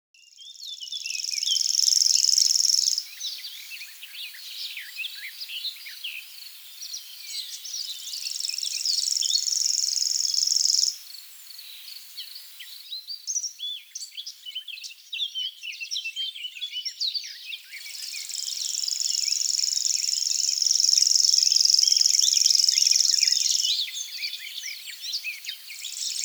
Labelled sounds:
Common Grasshopper Warbler (Locustella naevia)
- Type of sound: song
- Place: Burghofweiher (near Langerringen), Schwaben, Bayern, Germany
- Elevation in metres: 600
- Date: 2014-05-10 11:28